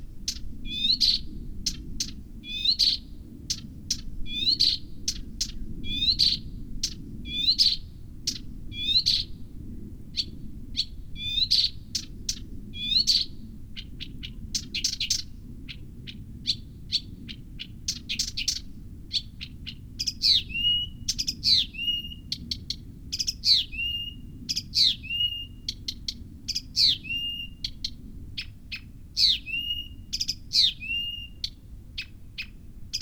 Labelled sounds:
Blyth's Reed Warbler (Acrocephalus dumetorum)